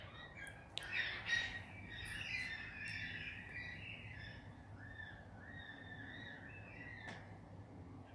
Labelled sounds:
Carnaby's Black Cockatoo (Zanda latirostris)
- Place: Mount Hawthorn, City of Vincent, Western Australia, Australia
- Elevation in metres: 30
- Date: 2020-09-13 09:00
- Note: Recording not modified significantly. First part cut out due to poor quality. Birds flying, at least sixteen (16) counted. Weather very good, minimal cloud cover (<5%) and sunny